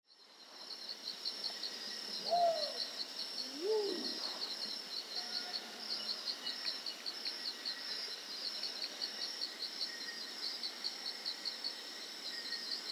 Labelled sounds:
African Wood Owl (Strix woodfordii)
- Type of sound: call
- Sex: female, male
- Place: Sempaya, Semuliki National Park, Bundibugyo, Western Region, Uganda
- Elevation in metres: 700
- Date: 2015-03-07 05:05